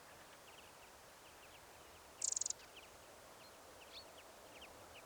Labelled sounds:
Eurasian Wren (Troglodytes troglodytes)
- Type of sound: call, rattle
- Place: Armorique Natural Regional Park (near Ouessant), Finistère, Bretagne, France
- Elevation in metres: 30
- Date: 2018-10-30 09:00